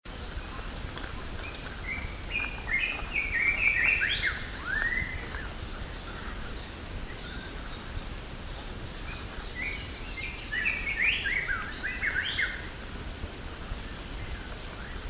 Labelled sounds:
Crimson-collared Grosbeak (Rhodothraupis celaeno)
- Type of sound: song
- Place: Nacimiento area of Rio Sabinas, Tamaulipas, Mexico
- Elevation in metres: 200
- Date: 1991-08-03
- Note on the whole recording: Song (probably response to playback) from male